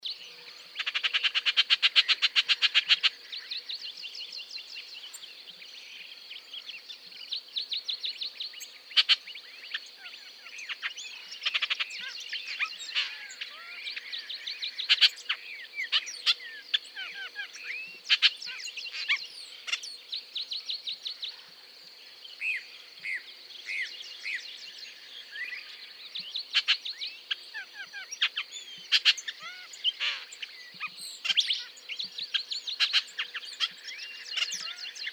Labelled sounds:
Bullock's Oriole (Icterus bullockii)
- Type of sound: call, dawn song
- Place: Portal, Arizona, United States
- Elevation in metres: 1400
- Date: 2014-07-04 04:47
- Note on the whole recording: adult male; good dawn song at start and, e.g., 1:50, but then just scattered calls and brief song at the end